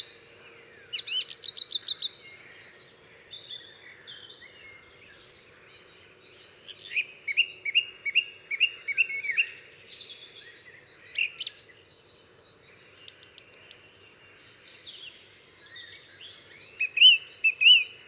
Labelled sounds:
Song Thrush (Turdus philomelos)
- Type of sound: song